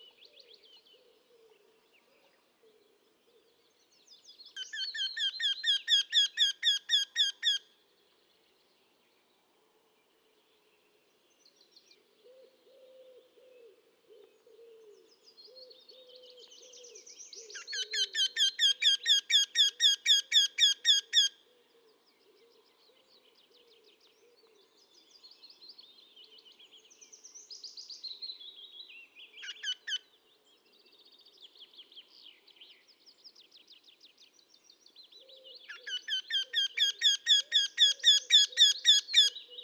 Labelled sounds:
Eurasian Wryneck (Jynx torquilla)
- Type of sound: song